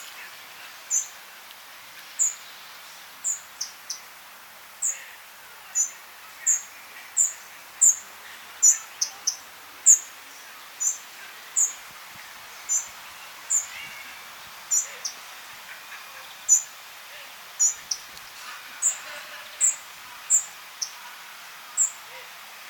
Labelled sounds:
Spotted Flycatcher (Muscicapa striata)
- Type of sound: call
- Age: adult
- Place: Šimuni, Općina Pag, Zadarska županija, Croatia
- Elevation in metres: 20
- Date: 2022-06-11 11:00
- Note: electric "zit" call